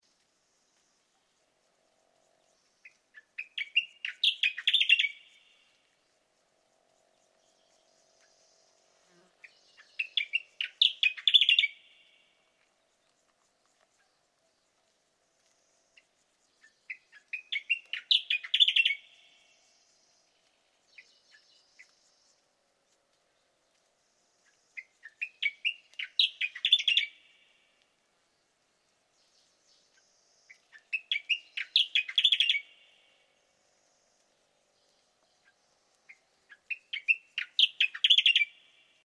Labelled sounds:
Gray's Grasshopper Warbler (Helopsaltes fasciolatus)
- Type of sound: song
- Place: Wu'erqihan, Yakeshi, Hulunbeier Shi, Neimenggu Zizhiqu, China
- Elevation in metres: 730
- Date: 2017-07-04 20:00